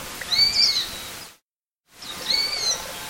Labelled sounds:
Hawaii Amakihi (Chlorodrepanis virens)
- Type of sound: call
- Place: Waipoli rd, unpaved top section, Maui, Hawaii, United States
- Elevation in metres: 1900
- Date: 2017-08-27 14:57